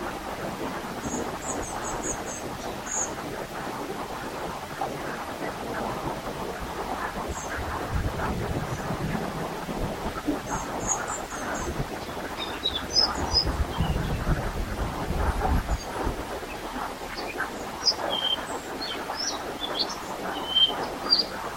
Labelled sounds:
Semicollared Flycatcher (Ficedula semitorquata)